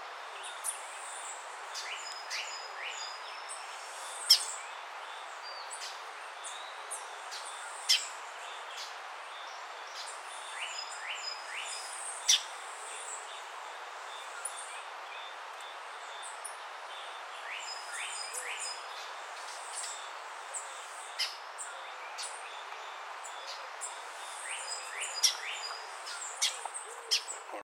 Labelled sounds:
Puerto Rican Tanager (Nesospingus speculiferus)
- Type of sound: call